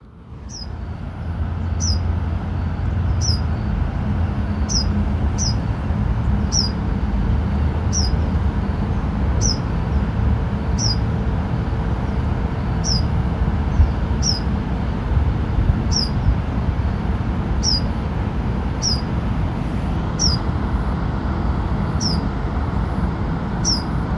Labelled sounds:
Brown-throated Sunbird (Anthreptes malacensis)
- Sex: female
- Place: Kent Ridge Park, Singapore
- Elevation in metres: 60
- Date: 2020-12-02 10:00